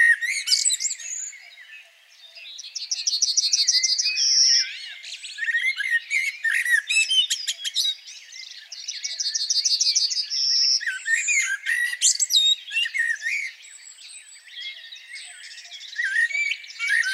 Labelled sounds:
Yellowhammer (Emberiza citrinella)
- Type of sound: song